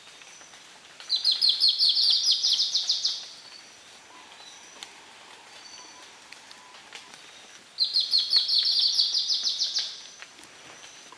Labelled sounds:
Black-throated Antbird (Myrmophylax atrothorax)
- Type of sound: duet, song
- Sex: female, male
- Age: adult
- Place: Sinop, Cascalheiras - Mato Grosso, Brazil
- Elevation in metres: 340
- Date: 2023-02-18 8:14
- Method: in the hand